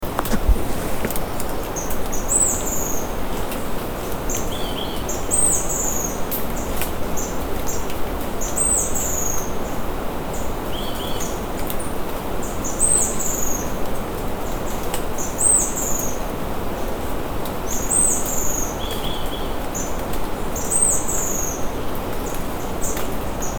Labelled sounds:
Ashy-headed Tyrannulet (Phyllomyias cinereiceps)
- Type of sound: song
- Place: Cañón alto río Guachicos, Vda. Porvenir, Pitalito, Huila, Colombia
- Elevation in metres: 1900
- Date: 2020-04-06 12:30